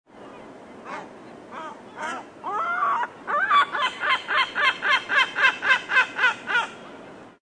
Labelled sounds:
Yellow-legged Gull (Larus michahellis)
- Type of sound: song
- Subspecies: atlantis
- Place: Montaña Clara, Lanzarote, Las Palmas, Canary Islands, Spain
- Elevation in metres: 200
- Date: 2020-02-01 07:00